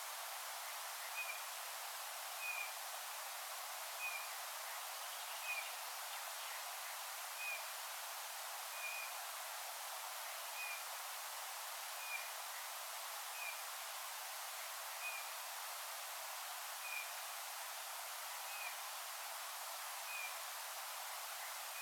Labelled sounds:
Eurasian Bullfinch (Pyrrhula pyrrhula)
- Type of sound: call